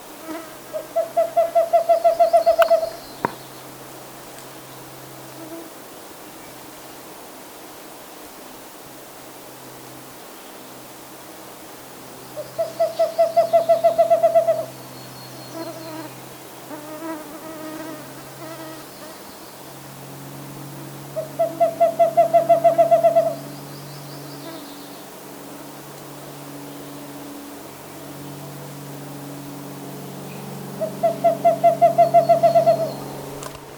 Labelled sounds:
Western Screech Owl (Megascops kennicottii)
- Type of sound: song
- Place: Jim Lake, Matanuska-Susitna, Alaska, United States
- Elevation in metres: 20
- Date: 2013-06-07 12:40
- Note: Response to whistled imitation. Bird perched about 12 meters high in a spruce among birch-aspen but within 25 meters of large cottonwoods. First record for borough. Used Sennheiser ME 67 and Olympus LS11